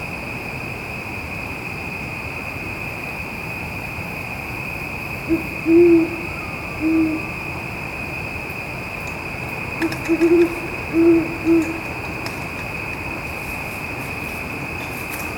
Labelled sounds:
Great Horned Owl (Bubo virginianus)
- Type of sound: call